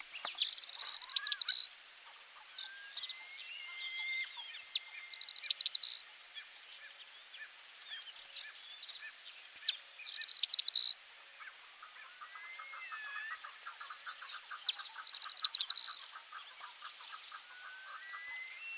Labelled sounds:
Brown Accentor (Prunella fulvescens)
- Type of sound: song